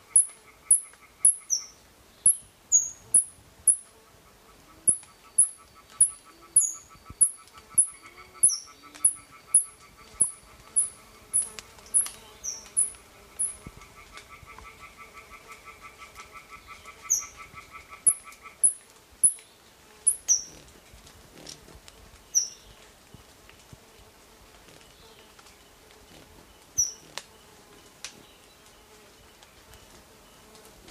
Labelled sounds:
Speckled Hummingbird (Adelomyia melanogenys)
- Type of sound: call